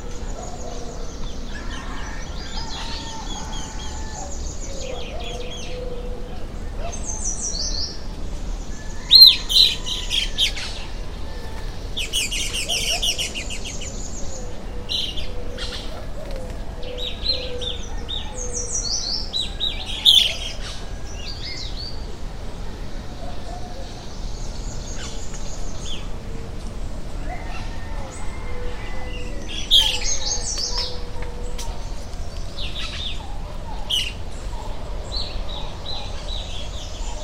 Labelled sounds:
Caribbean Elaenia (Elaenia martinica)
- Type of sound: song
- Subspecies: cinerescens
- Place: Big Pond, San Andres isla, Colombia
- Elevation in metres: 50
- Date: 2016-04-20 08:00